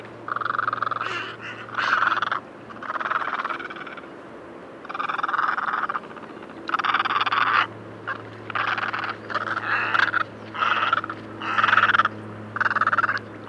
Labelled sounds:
Great Egret (Ardea alba)
- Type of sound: flight call
- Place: Budai Township, Taiwan
- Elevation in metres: 0
- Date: 2020-11-04 10:30